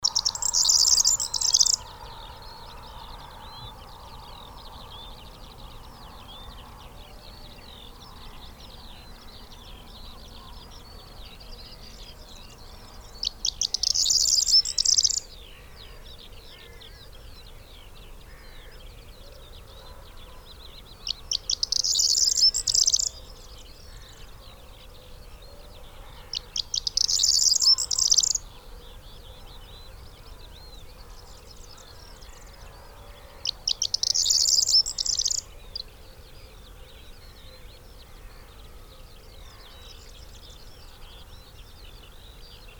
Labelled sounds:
Corn Bunting (Emberiza calandra)
- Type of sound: song
- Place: Ryedale District (near Helperthorpe), North Yorkshire, England, United Kingdom
- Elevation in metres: 90
- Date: 2012-03-26 05:40